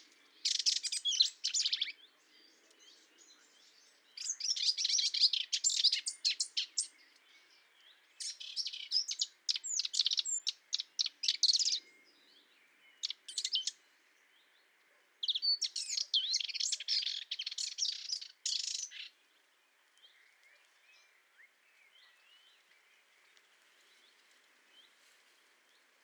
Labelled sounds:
Moltoni's Warbler (Curruca subalpina)